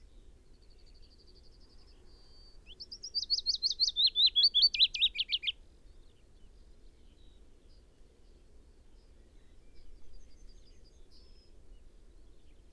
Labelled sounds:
Willow Warbler (Phylloscopus trochilus)
- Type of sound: song
- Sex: male
- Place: Ryedale District (near West Lutton), North Yorkshire, England, United Kingdom
- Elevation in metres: 100
- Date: 2015-05-15 06:30